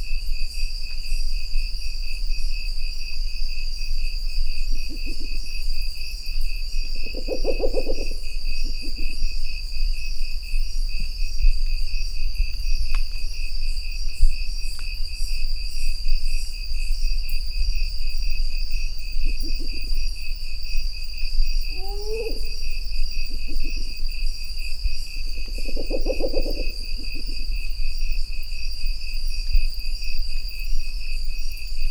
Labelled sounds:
Tawny-browed Owl (Pulsatrix koeniswaldiana)
- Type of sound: duet